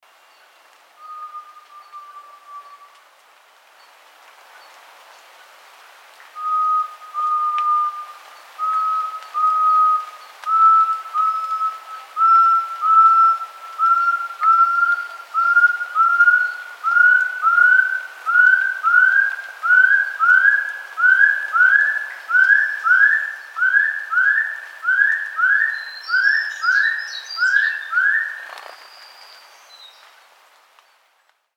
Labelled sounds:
Rufous-throated Partridge (Arborophila rufogularis)
- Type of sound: song
- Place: Ang Ka Summit Trail, Doi Inthanon National Park, Thailand
- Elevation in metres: 2600
- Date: 2014-07-09 17:00